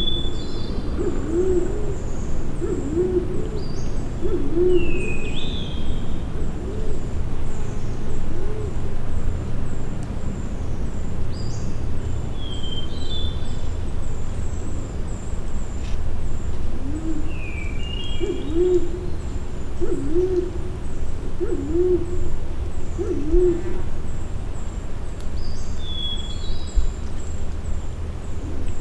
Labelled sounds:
Band-tailed Pigeon (Patagioenas fasciata)
- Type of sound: song